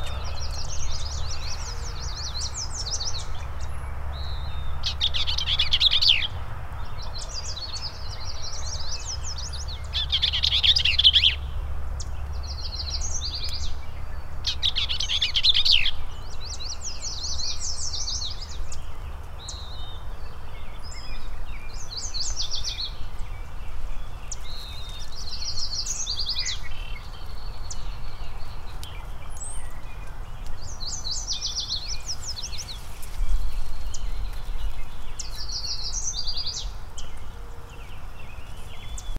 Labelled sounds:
Bell's Vireo (Vireo bellii)
- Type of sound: song